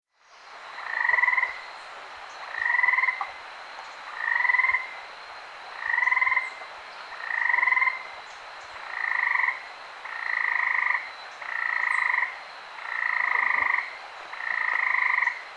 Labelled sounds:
Stiles's Tapaculo (Scytalopus stilesi)
- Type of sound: song
- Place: La Romera near Medellin, Antioquia, Colombia
- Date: 2011-02-05 06:30